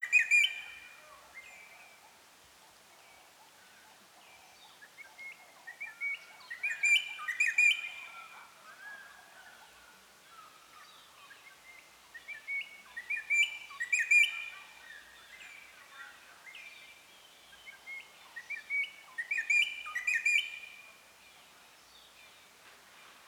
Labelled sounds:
White-browed Robin-Chat (Cossypha heuglini)
- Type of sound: song
- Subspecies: heuglini
- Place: Sopa Resort, Lake Naivasha, Nakuru County, Kenya
- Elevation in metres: 1900
- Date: 2022-08-28 18:02
- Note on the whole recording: Bird calling from low perch in resort gardens. Recording amplified and high pass filters applied using Audacity